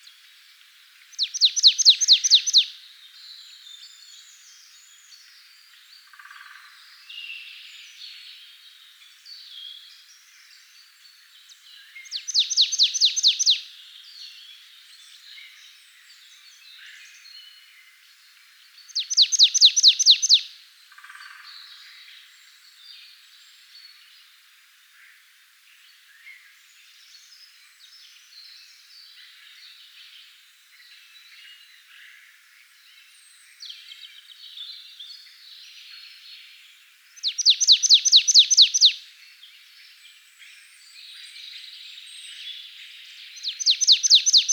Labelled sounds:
Marsh Tit (Poecile palustris)
- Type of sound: song
- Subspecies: palustris
- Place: Waldgelände Frohnau, Berlin, Germany
- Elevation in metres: 80
- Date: 2015-04-10 08:30